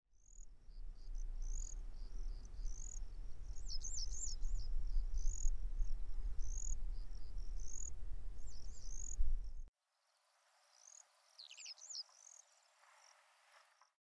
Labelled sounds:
Western Yellow Wagtail (Motacilla flava)
- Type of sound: song
- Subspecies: cinereocapilla
- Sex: male
- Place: Predosa, Provincia di Alessandria, Piemonte, Italy
- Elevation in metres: 220
- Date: 2020-04-24 10:30